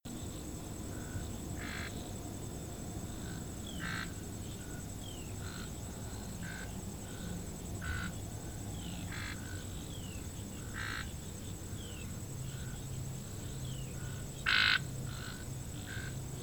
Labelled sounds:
Rufous-sided Crake (Laterallus melanophaius)
- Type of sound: call
- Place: Savane Marivat, Tonate-Macouria, French Guiana
- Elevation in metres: 10
- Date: 2021-05-30 21:00
- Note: Full night recorded in wet savannah with a open marshes around. This data would be very surprising for french guiana because, for now, this species is known only from one remote wetland (savannah Angélique). More, I have recorded this call several times in different savannah with full night record... Could it be something else?